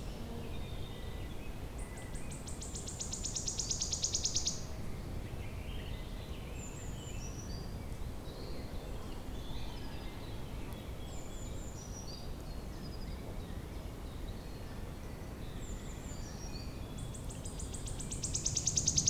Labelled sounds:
Wood Warbler (Phylloscopus sibilatrix)
- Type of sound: song